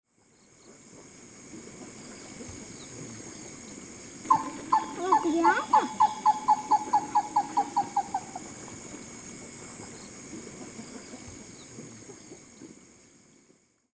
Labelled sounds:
Lesser Coucal (Centropus bengalensis)
- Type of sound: song
- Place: Lolobata National Park, Binagara Halmahera, Indonesia
- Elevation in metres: 190
- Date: 2015-01-04 18:07